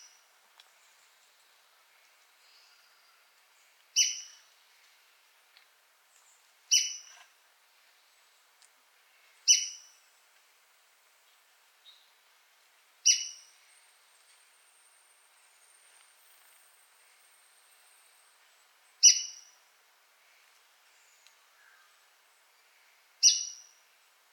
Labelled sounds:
Round-tailed Manakin (Ceratopipra chloromeros)
- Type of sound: call